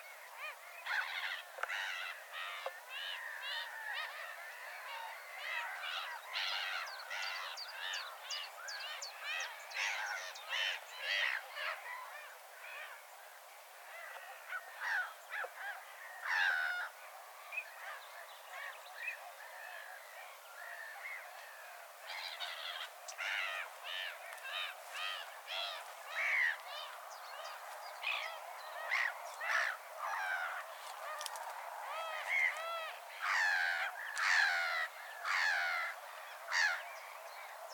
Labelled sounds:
Black-headed Gull (Chroicocephalus ridibundus)